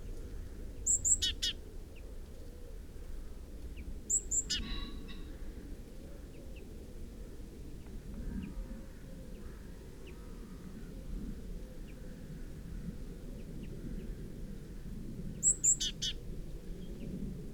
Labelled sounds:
Great Tit (Parus major)
- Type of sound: call